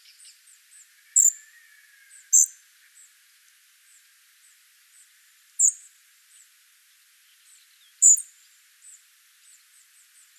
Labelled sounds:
Mediterranean Flycatcher (Muscicapa tyrrhenica)
- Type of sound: call, song
- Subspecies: tyrrhenica
- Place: Carloforte, Provincia di Carbonia-Iglesias, Sardegna, Italy
- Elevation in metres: 110
- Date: 2017-05-11